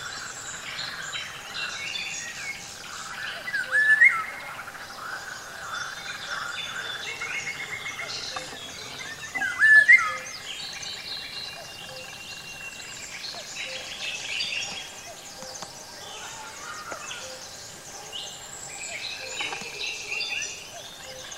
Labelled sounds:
Eurasian Golden Oriole (Oriolus oriolus)
- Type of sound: song